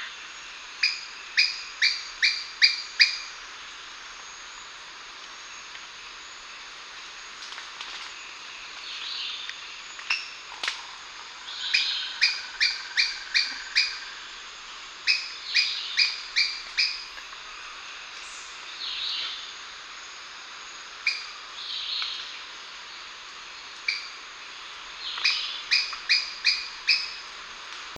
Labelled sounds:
Helmeted Pygmy Tyrant (Lophotriccus galeatus)
- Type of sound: call